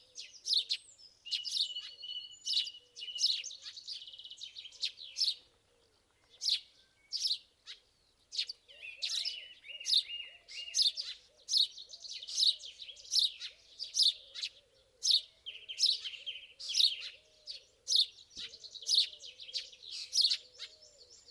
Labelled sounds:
House Sparrow (Passer domesticus)
- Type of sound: call